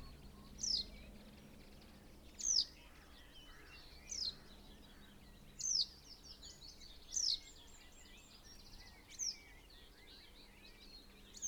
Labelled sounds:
Western Yellow Wagtail (Motacilla flava)